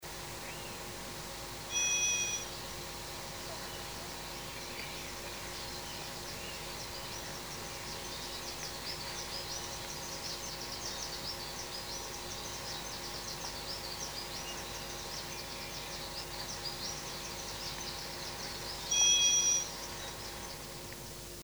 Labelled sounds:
White-eared Solitaire (Entomodestes leucotis)
- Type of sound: song
- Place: Huánuco: Paty Trail, Peru
- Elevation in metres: 2150
- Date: 1983-08-09